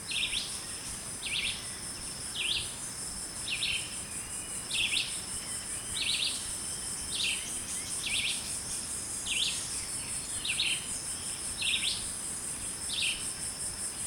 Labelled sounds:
Chivi Vireo (Vireo chivi)